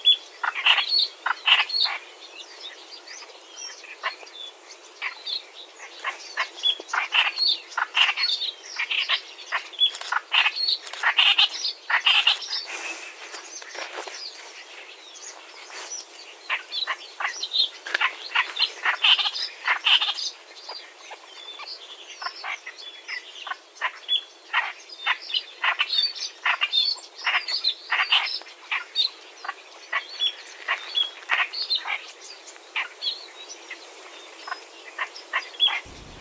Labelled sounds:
Clamorous Reed Warbler (Acrocephalus stentoreus)
- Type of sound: song